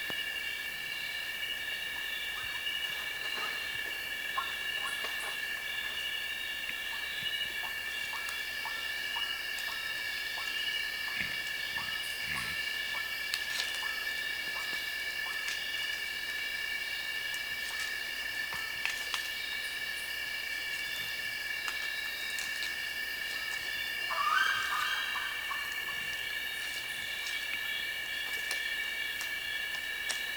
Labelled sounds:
Cauca Guan (Penelope perspicax)